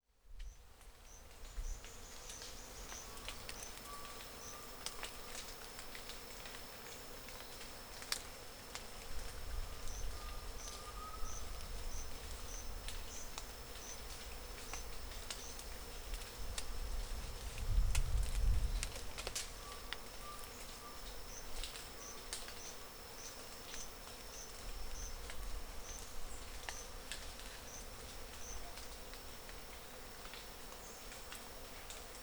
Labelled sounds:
Undulated Tinamou (Crypturellus undulatus)
- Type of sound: song
- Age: adult
- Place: Cachoeira do Grotão - CO 1, Brasilia, Federal District, Brazil
- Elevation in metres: 950
- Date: 2024-01-18 17:49